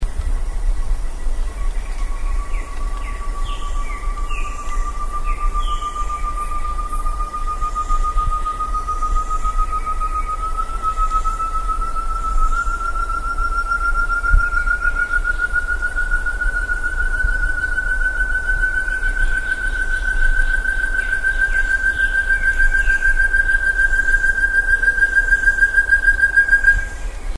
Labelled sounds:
Cryptic Antthrush (Chamaeza meruloides)
- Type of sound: song
- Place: Itatiaia National Park - Agulhas Negras road, Brazil
- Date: 1998-12-08 17:29